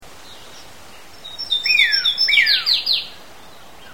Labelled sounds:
Buff-throated Woodcreeper (Xiphorhynchus guttatus)
- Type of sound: call
- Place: Botanical garden of Santa Cruz, Santa Cruz, Bolivia
- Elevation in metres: 350
- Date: 1995-10-28 7:30